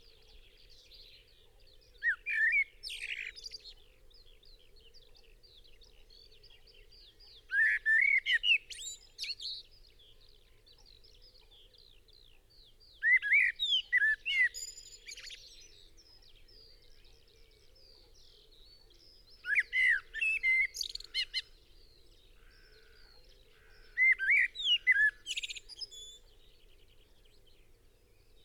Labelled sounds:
Common Blackbird (Turdus merula)
- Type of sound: song